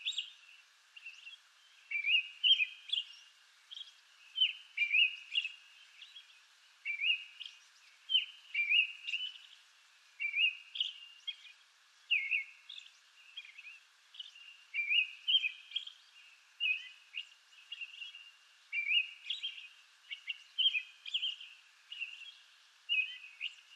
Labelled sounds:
American Robin (Turdus migratorius)
- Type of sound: song